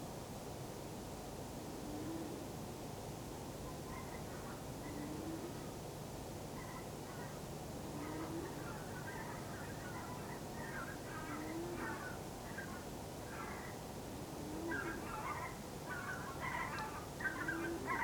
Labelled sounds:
Greater White-fronted Goose (Anser albifrons)
- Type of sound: call, flight call, nocturnal flight call
- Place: Wijk bij Duurstede, Utrecht, Netherlands
- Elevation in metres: 4
- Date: 2021-01-31 01:06
- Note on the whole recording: Nocturnal migration. Recorded from backyard. Olympus LS12 with 2 Primo EM172 mics. Long-eared Owl hoots (~300 Hz) while a small flock of Greater White-fronted Geese flies over on a frosty night